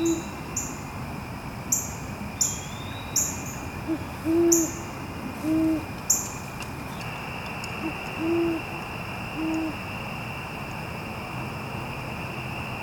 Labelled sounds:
Great Horned Owl (Bubo virginianus)
- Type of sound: call